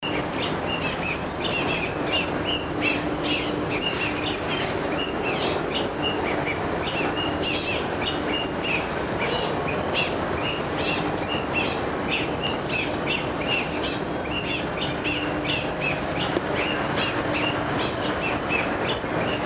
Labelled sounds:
Cinereous Bulbul (Hemixos cinereus)
- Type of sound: call
- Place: Singapore
- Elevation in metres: 60
- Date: 2021-11-10 08:30